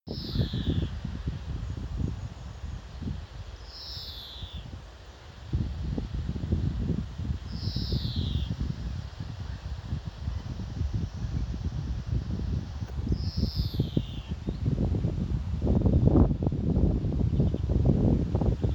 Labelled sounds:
European Greenfinch (Chloris chloris)
- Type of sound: alarm call, call
- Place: Haarlem, Haarlem, Noord-Holland, Netherlands
- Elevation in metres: 0
- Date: 2019-05-31 11:00
- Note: Recording not modified, only converted from wav to mp3. Habitat: swamp, marsh, reed bed, with low trees and bushes. Species determined via forum